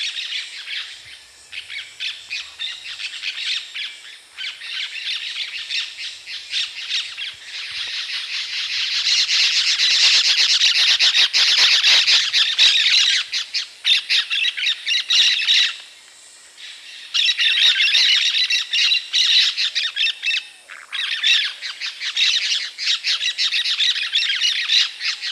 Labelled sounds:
Cobalt-winged Parakeet (Brotogeris cyanoptera)
- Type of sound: perched chorus